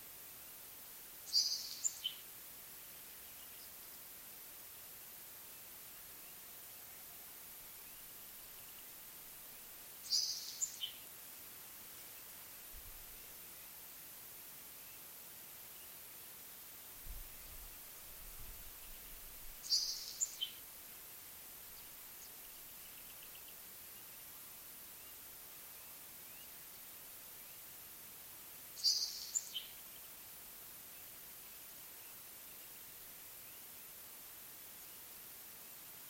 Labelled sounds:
Nelson's Sparrow (Ammospiza nelsoni)
- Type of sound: song